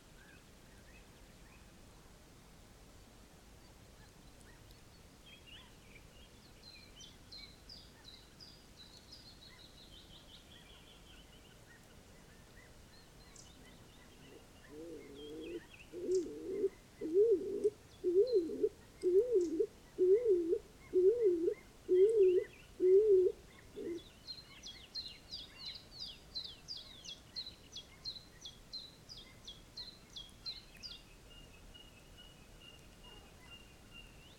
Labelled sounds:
Stock Dove (Columba oenas)
- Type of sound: song